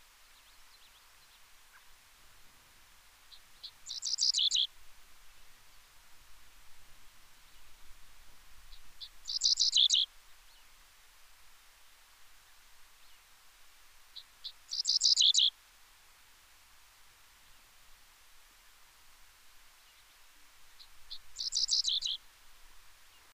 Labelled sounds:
Dickcissel (Spiza americana)
- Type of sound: song